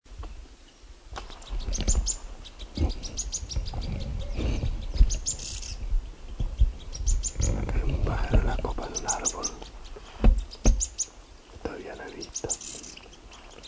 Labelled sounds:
Streaked Xenops (Xenops rutilans)
- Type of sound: call, song
- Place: Jujuy: 2 km N PN Calilegua: Bananal, Argentina
- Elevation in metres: 650
- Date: 1983-09-07 17:00